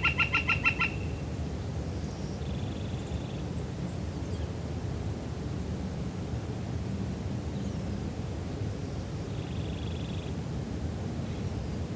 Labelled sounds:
Northern Flicker (Colaptes auratus)
- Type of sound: call